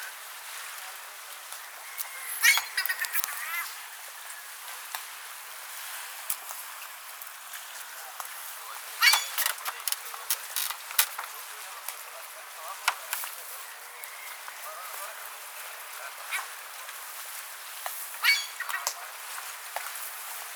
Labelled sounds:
Heermann's Gull (Larus heermanni)
- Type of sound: call, flight call
- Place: Topolobampo, Ahome, Sinaloa, Mexico
- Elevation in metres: 40
- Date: 2020-01-09 09:00
- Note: motorola G5 plus y app recforge ll